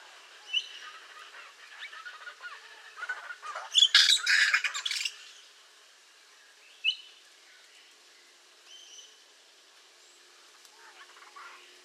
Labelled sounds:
Mexican Cacique (Cassiculus melanicterus)
- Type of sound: call